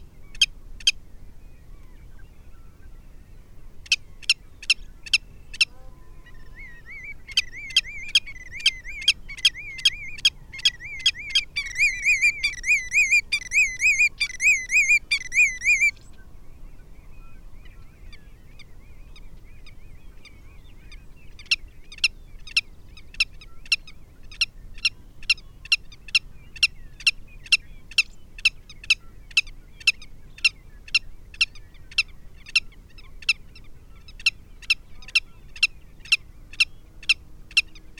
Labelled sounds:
Willet (Tringa semipalmata)